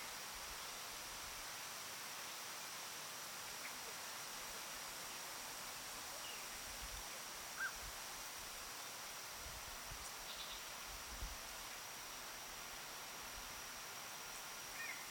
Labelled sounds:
Yellow-breasted Chat (Icteria virens)
- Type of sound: song